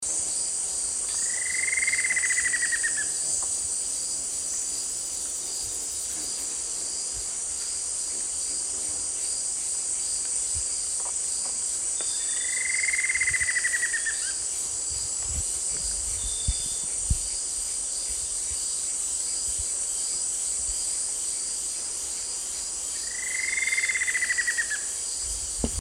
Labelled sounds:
Aripuana Antwren (Herpsilochmus stotzi)
- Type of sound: song
- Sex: male
- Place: Humaitá, Amazonas, Brazil
- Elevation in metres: 90
- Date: 2018-08-13 15:30